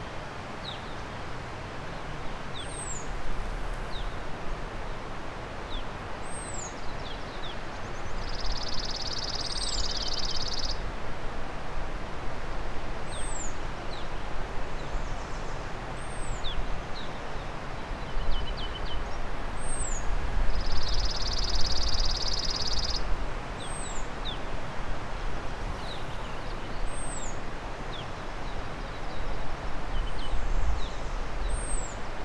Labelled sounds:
Ruby-crowned Kinglet (Corthylio calendula)
- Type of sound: song